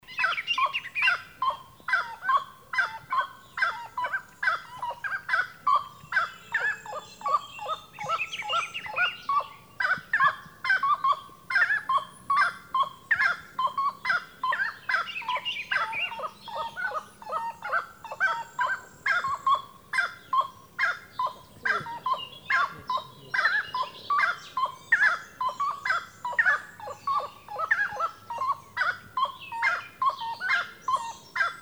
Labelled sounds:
Grey-cowled Wood Rail (Aramides cajaneus)
- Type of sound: call
- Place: San Lorenzo, Capital, Salta, Argentina
- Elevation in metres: 1400
- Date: 2016-10-17 09:00